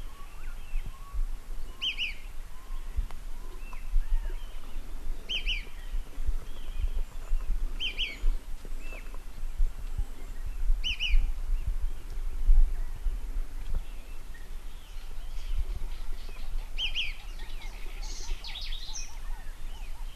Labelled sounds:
Chilean Elaenia (Elaenia chilensis)
- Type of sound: song